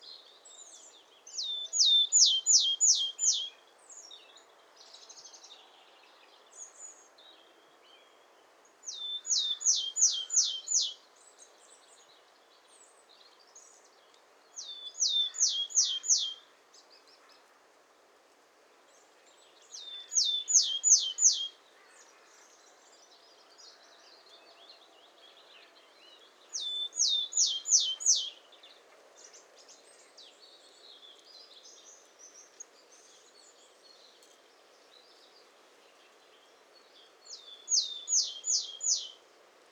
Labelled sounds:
Willow Tit (Poecile montanus)
- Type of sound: song, odd song
- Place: Grande-Rivière Château, Jura, Bourgogne-Franche-Comté, France
- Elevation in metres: 900
- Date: 2021-04-02 07:30